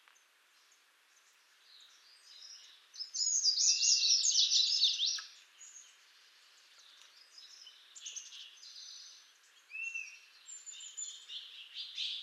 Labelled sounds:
Red-faced Warbler (Cardellina rubrifrons)
- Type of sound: song